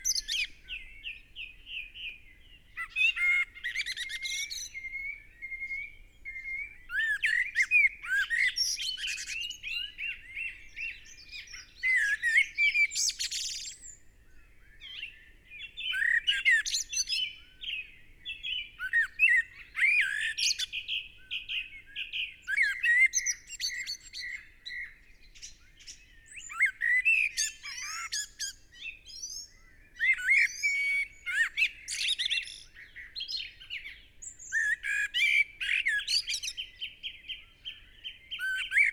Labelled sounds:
Common Blackbird (Turdus merula)
- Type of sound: song
- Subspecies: merula
- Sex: male
- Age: adult
- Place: Ryedale District (near Helperthorpe), North Yorkshire, England, United Kingdom
- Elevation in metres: 80
- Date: 2020-04-09 06:26